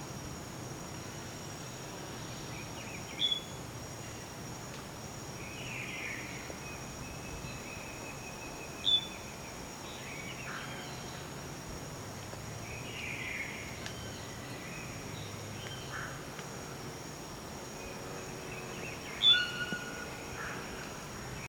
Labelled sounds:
Fiery-capped Manakin (Machaeropterus pyrocephalus)
- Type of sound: call